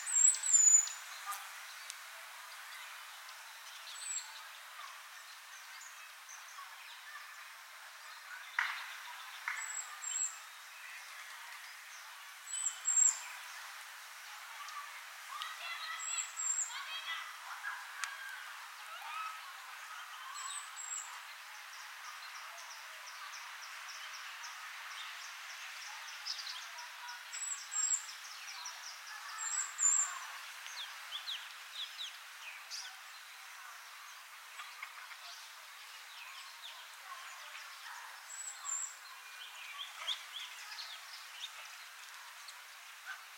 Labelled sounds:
African Spotted Creeper (Salpornis salvadori)
- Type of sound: song